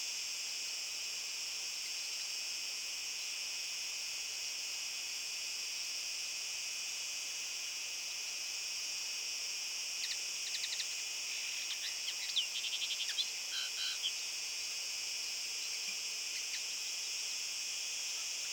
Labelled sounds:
Common Linnet (Linaria cannabina)
- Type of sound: song